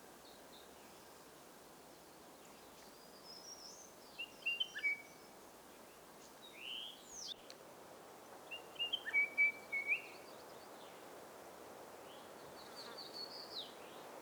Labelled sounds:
Scott's Oriole (Icterus parisorum)
- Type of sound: song